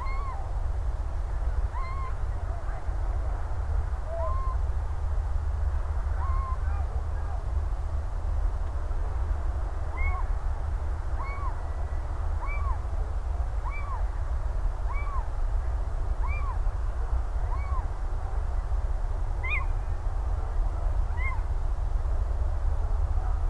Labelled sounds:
Little Owl (Athene noctua)
- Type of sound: call